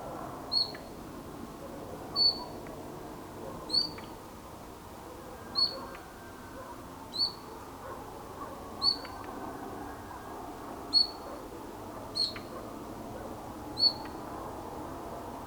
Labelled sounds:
Common Chiffchaff (Phylloscopus collybita)
- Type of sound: call